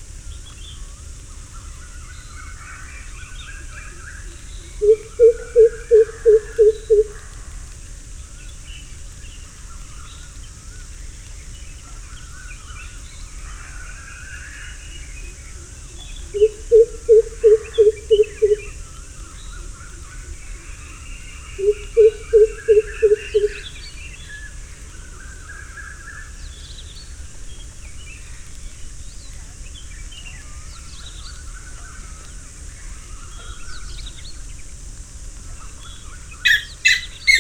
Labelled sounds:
Greater Coucal (Centropus sinensis)
- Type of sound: call